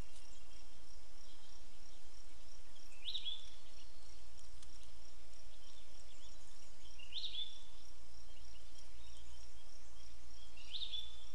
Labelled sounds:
Weebill (Smicrornis brevirostris)
- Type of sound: song